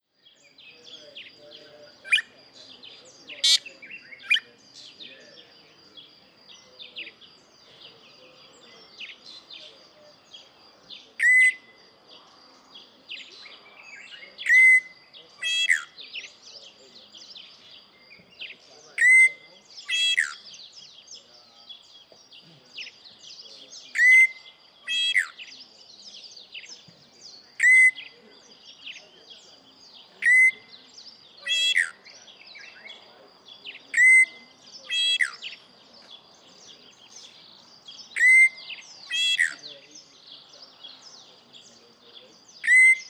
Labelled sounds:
Fork-tailed Drongo (Dicrurus adsimilis)
- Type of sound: call, song
- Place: Hlane Camp, Hlane National Park, Swaziland
- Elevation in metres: 280
- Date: 2017-03-13 06:10